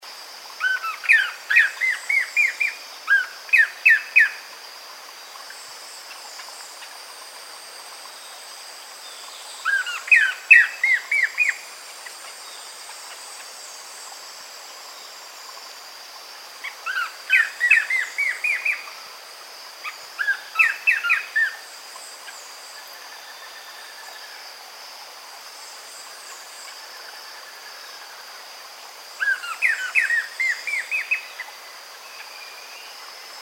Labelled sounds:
Blackish Antbird (Cercomacroides nigrescens)
- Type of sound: song
- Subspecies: aequatorialis
- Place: Pacto Sumaco road, Napo, Ecuador
- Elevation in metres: 1280
- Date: 2001-08-26 09:00
- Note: Song from a pair